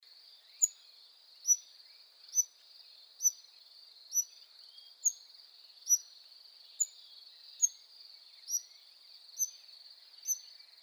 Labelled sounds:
Blue-throated Mountaingem (Lampornis clemenciae)
- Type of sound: song
- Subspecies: bessophilus
- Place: Portal, Arizona, United States
- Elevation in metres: 1400
- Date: 2012-06-24 04:57
- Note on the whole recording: what we call the "seep song"; arguably a series of calls, but it seems like it must have a song-like function; divided cut, this the second part